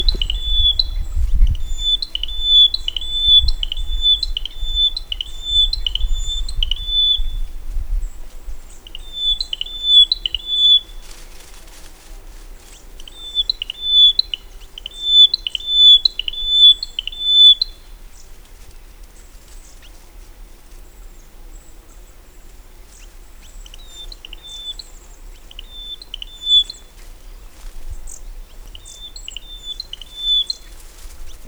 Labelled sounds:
Taiwan Bush Warbler (Locustella alishanensis)
- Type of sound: song
- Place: Dasyueshan road, Heping District, Taiwan
- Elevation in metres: 1500
- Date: 2015-03-30 17:30